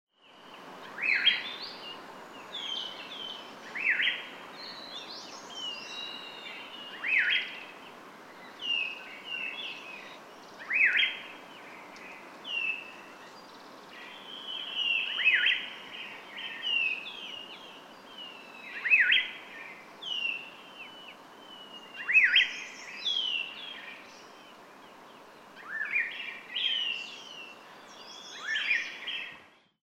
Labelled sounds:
Chestnut-crowned Laughingthrush (Trochalopteron erythrocephalum)
- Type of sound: song
- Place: NW of Pangot, Uttarakhand, India
- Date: 2019-04-13 07:00